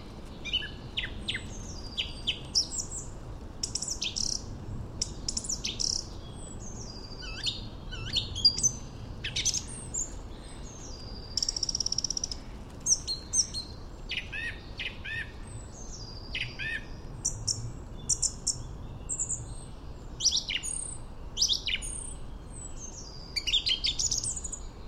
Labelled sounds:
Song Thrush (Turdus philomelos)
- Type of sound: song